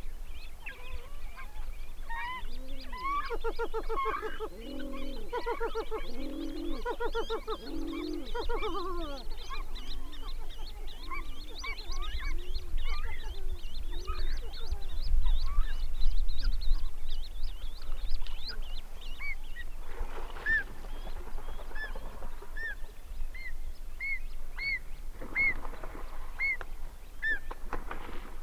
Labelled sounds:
Giant Coot (Fulica gigantea)